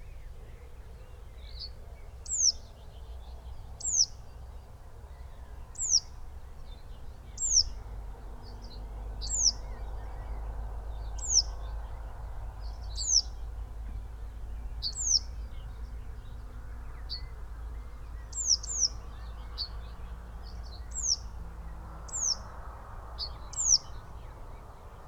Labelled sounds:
Western Yellow Wagtail (Motacilla flava)